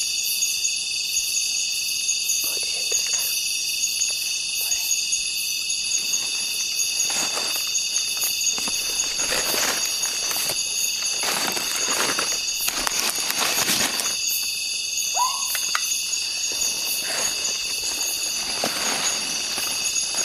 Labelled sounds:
Sunda Scops Owl (Otus lempiji)
- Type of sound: call